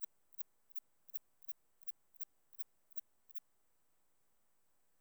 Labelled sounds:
Spiny-legged Bush-cricket (Antaxius spinibrachius)
- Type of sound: calling song
- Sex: male
- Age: adult
- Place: (Madrid) Alto de Navocerrada, 12 july 2019 loc 1, Spain
- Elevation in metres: 1850
- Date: 2019-07-21 02:34
- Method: studio recording